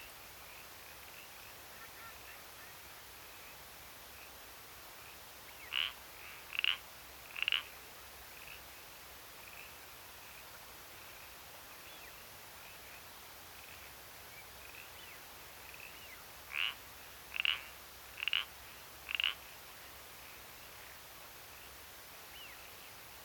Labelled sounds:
Iberian parsley frog (Pelodytes ibericus)
- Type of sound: advertisement call